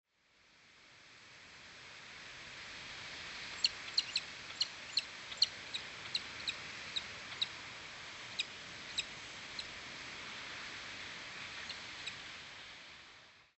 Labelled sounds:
Peregrine Falcon (Falco peregrinus)
- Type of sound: flight call
- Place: Isla de el Hierro (near Villa de Valverde), Santa Cruz de Tenerife, Canarias, Spain
- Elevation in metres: 170
- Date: 2021-04-03 06:00